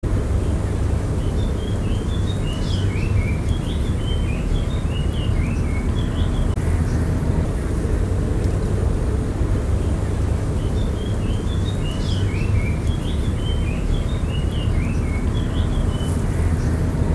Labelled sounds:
Puff-throated Babbler (Pellorneum ruficeps)
- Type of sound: song
- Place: Bardez (near Calangute), North Goa, Goa, India
- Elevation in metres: 10
- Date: 2013-12-18 08:00